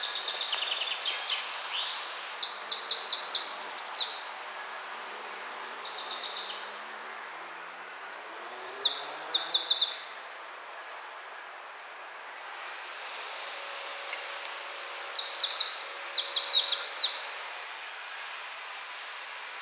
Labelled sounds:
Greenish Warbler (Phylloscopus trochiloides)
- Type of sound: song
- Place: Burgemeester Visserpark (near Alphen aan den Rijn), Alphen aan Den Rijn, Zuid-Holland, Netherlands
- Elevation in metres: 0
- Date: 2011-06-20 10:00